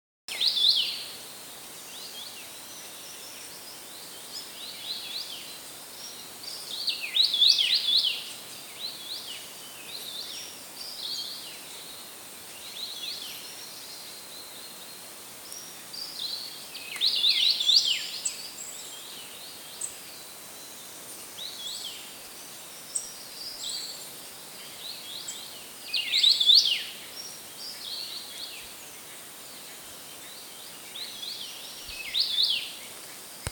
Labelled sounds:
Taiwan Yuhina (Yuhina brunneiceps)
- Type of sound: song
- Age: adult
- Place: Haiduan Township, Taitung County, Taiwan
- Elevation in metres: 2300
- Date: 2023-03-30 06:30